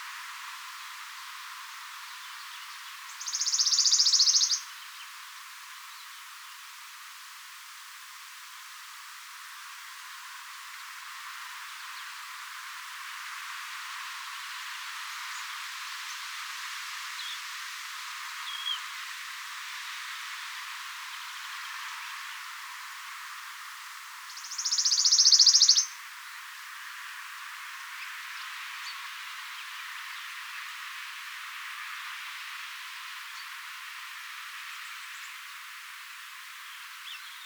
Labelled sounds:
Western Bonelli's Warbler (Phylloscopus bonelli)
- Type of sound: song
- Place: Mammendorf, Oberbayern, Bayern, Germany
- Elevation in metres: 550
- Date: 2018-05-06 09:30